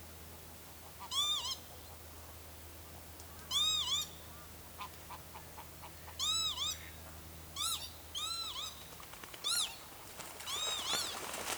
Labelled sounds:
Northern Lapwing (Vanellus vanellus)
- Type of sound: call
- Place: Suedsee, Laupheim, Biberach, Tübingen, Baden-Württemberg, Germany
- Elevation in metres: 500
- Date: 2023-09-15 11:00